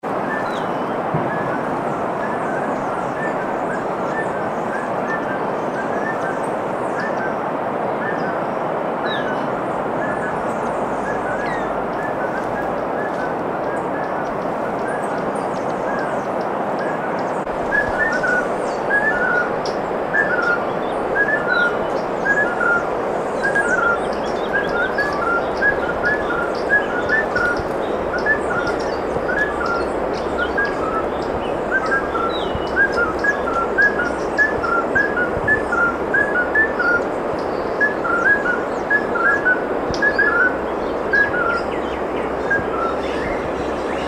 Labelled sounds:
Chestnut-headed Crake (Rufirallus castaneiceps)
- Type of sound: song, song a
- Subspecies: coccineipes
- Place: Macas, Ecuador
- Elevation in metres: 972
- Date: 2009-03-15 09:00